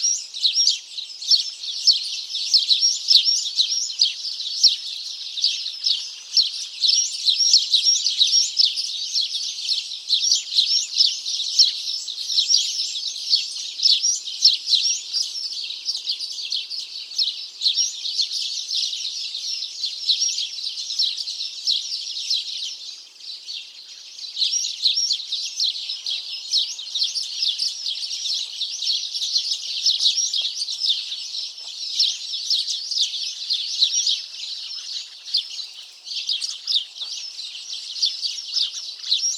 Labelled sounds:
Spanish Sparrow (Passer hispaniolensis)